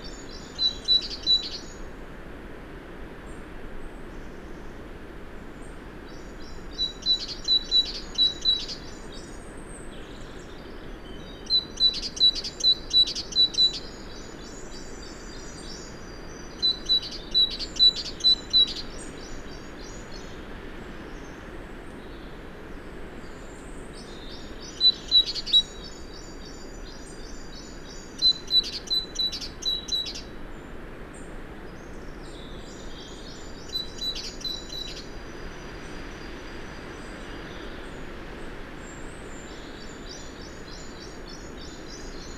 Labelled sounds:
Great Tit (Parus major)
- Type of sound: song